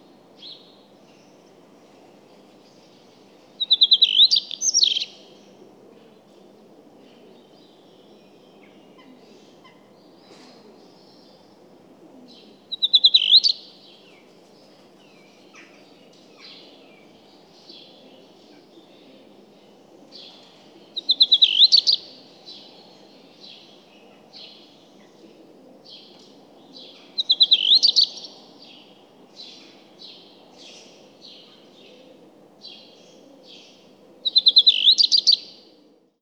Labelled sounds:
Common Redstart (Phoenicurus phoenicurus)